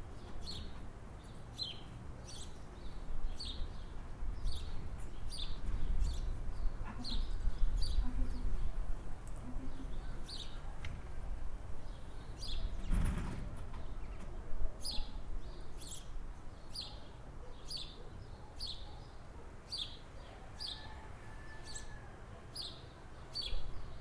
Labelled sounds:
House Sparrow (Passer domesticus)
- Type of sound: song